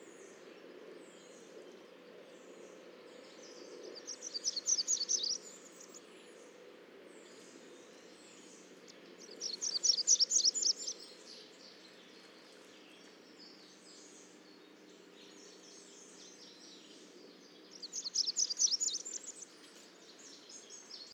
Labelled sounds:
Blackburnian Warbler (Setophaga fusca)
- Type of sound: song